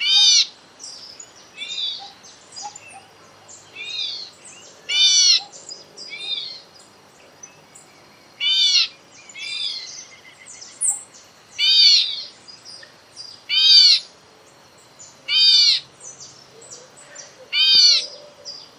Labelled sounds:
Masked Gnatcatcher (Polioptila dumicola)